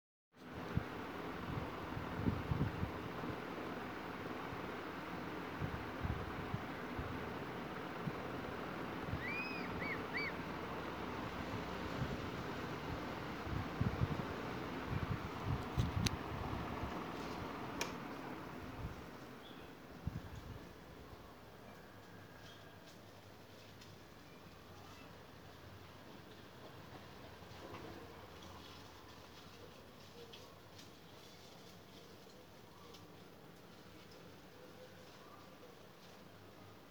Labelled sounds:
Crested Serpent Eagle (Spilornis cheela)
- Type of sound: song
- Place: Ratnagiri, Ratnagiri, Maharashtra, India
- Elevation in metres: 60
- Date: 2020-03-28 12:30